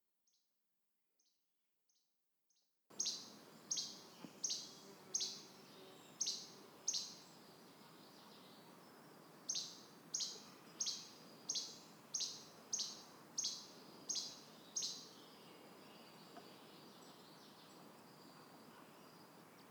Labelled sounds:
Least Flycatcher (Empidonax minimus)
- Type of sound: song
- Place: Crescent City, Del Norte County, California, United States
- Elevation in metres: 10
- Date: 2016-07-03 12:05
- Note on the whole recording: This 3+ minute recording captures several bouts of song from a vagrant Least Flycatcher. Presumably this individual summered for 6 weeks at this location in the summer of 2015. It was rediscovered for the first time in 2016 yesterday